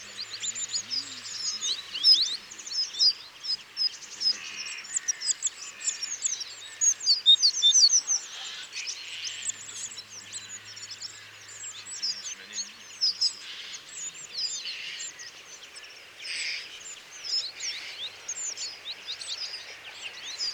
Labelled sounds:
Great Tit (Parus major)
- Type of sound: flight call
- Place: Carolles, Manche, Normandie, France
- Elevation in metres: 40
- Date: 2021-10-23 09:00